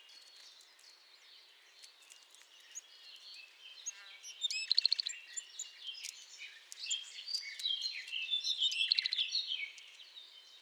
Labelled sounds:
Willow Tit (Poecile montanus)